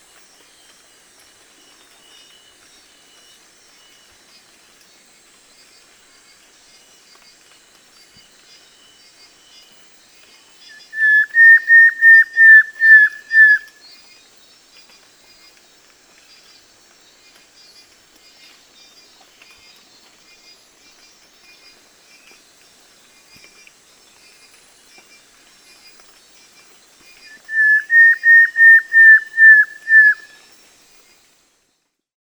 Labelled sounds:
Streak-chested Antpitta (Hylopezus perspicillatus)
- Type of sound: song